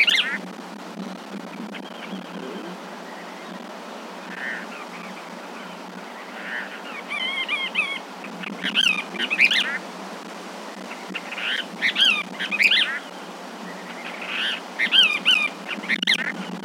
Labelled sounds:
Cassin's Kingbird (Tyrannus vociferans)
- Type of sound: song